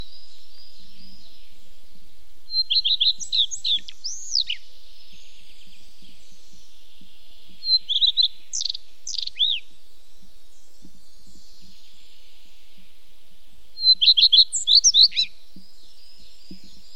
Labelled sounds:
Common Redstart (Phoenicurus phoenicurus)
- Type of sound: song
- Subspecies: phoenicurus
- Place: Gmina Białowieża (near Czerlonka), hajnowski, podlaskie, Poland
- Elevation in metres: 180
- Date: 1992-05-27 11:00
- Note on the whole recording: Bialowieza Forest Sector Number 473. Recorded with DAT SONY TCD10 and Telinga parabolic reflector. Imitations : Swift (0:04). Log-tailed Tit (0:08). Western Bonelli Warbler call possibly 1:10, more clearly 2:58 (and 4:37). Western Bonelli Warbler song 1:15. Willow Warbler 2:18 a few notes ; 5:23 a little longer. Lesser Whitethroat near the end 5:46. Publication (mimicry of Bonelli Warbler's call and song) : COMOLET-TIRMAN, J. (1995). - Does the Redstart (Phoenicurus phoenicurus) mimic bird species heard during migration ? Bioacoustics Volume 6, pages 73-79